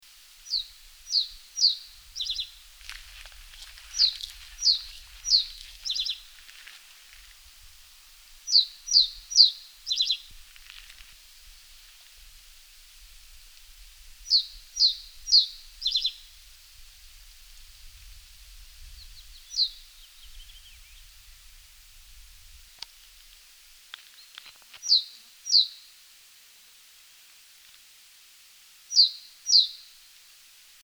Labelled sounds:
Common Reed Bunting (Emberiza schoeniclus)
- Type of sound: song
- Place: Kuhmo, Kehys-Kainuu, Kainuu, Finland
- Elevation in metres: 180
- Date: 2019-06-18 18:00
- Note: Singer in young birch and conifer wood